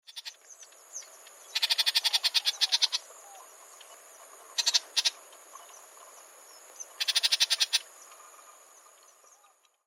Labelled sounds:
Oriental Reed Warbler (Acrocephalus orientalis)
- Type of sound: call
- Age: adult
- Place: Chui Chak Paddyfields, Perak, Malaysia
- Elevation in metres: 20
- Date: 2024-01-06 08:30